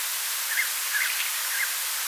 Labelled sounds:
Common Ringed Plover (Charadrius hiaticula)
- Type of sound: call, nocturnal flight call
- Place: Karlsøy, Troms og Finnmark, Norway
- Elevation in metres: 0
- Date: 2020-10-04 03:00
- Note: Nocturnal recording started at 01.00 went on all night